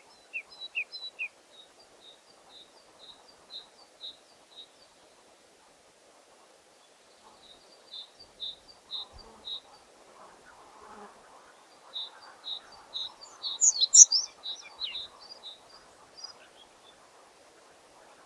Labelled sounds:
Semicollared Flycatcher (Ficedula semitorquata)